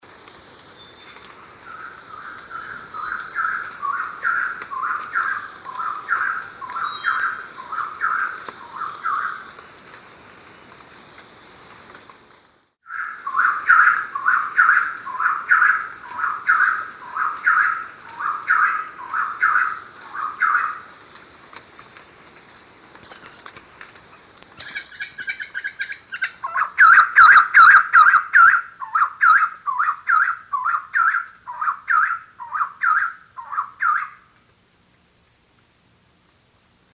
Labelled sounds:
Dark-backed Wood Quail (Odontophorus melanonotus)
- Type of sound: song
- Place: Pichincha: Maquipucuna, Ecuador
- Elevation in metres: 1880
- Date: 1994-02-13 11:00